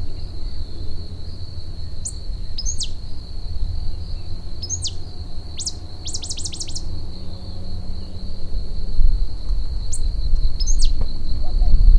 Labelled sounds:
Bridled Sparrow (Peucaea mystacalis)
- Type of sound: song